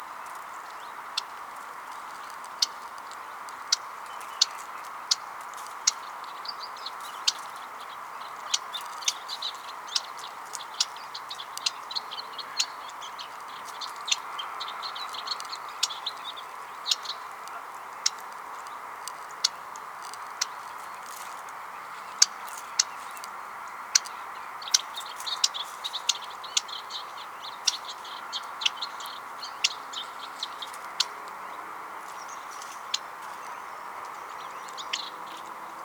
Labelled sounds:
Moustached Warbler (Acrocephalus melanopogon)
- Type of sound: call
- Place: Lattes, Hérault, Languedoc-Roussillon Midi-Pyrénées, France
- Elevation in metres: 0
- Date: 2024-02-14 18:20